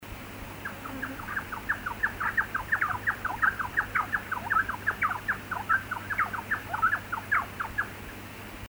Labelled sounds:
Bicolored Wren (Campylorhynchus griseus)
- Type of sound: song
- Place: Sabana Grande (aprox 20 km al W de la ciudad de Riohacha), Municipio Riohacha, La Guajira, Colombia
- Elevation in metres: 3
- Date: 2000-11-01